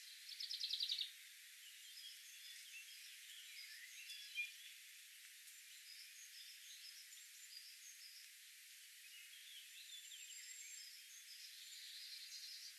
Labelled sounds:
Common Chaffinch (Fringilla coelebs)
- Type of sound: song